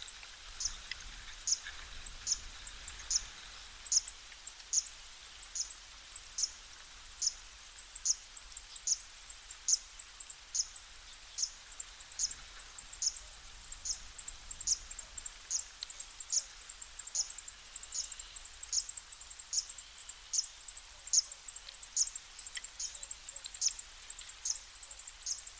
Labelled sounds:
Zitting Cisticola (Cisticola juncidis)
- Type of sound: flight call